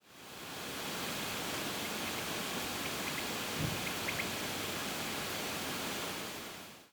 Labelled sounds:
Common Quail (Coturnix coturnix)
- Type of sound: nocturnal flight call
- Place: Ulrum, Het Hogeland, Groningen, Netherlands
- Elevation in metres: 0
- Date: 2022-08-14 05:08
- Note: Recorder: Zoom H6 Editing: Audacity (High-pass filter 250Hz/12dB, sound normalized to -20dB)